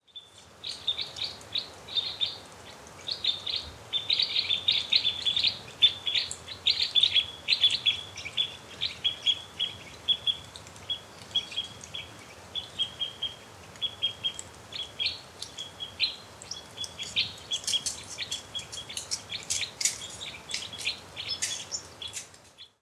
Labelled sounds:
Parrot Crossbill (Loxia pytyopsittacus)
- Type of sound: flight call
- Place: Norum, Robertsfors Ö, Robertsfors Municipality, Västerbottens län, Sweden
- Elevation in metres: 0
- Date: 2023-10-21 12:00